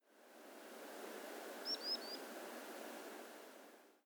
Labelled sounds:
Common Sandpiper (Actitis hypoleucos)
- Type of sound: flight call, nocturnal flight call
- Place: Tychy Hetmańska (near Tychy), Tychy, śląskie, Poland
- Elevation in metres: 260
- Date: 2020-05-27 23:59